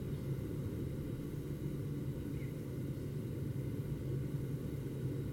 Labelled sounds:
Little Bittern (Ixobrychus minutus)
- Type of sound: nocturnal flight call
- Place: Barcelona, Barcelona, Catalunya, Spain
- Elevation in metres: 80
- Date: 2022-09-30 01:30